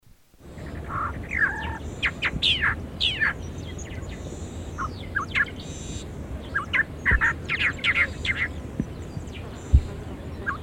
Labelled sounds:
Long-tailed Mockingbird (Mimus longicaudatus)
- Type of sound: song
- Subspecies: albogriseus
- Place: AM Ecuador Guayas: 3 km E Pacoa Beach
- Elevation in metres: 10
- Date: 1998-01-03